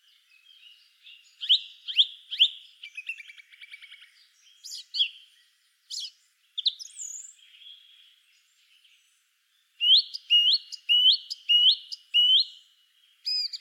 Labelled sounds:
Song Thrush (Turdus philomelos)
- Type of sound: song